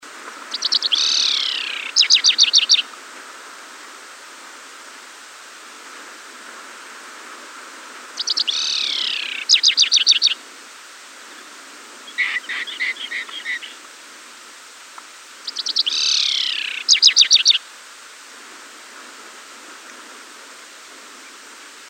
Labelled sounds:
Puna Pipit (Anthus brevirostris)
- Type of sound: song
- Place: Laguna de los Pozuelos, Jujuy, Argentina
- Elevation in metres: 3680
- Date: 2006-12-06 08:25
- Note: Song given in display flight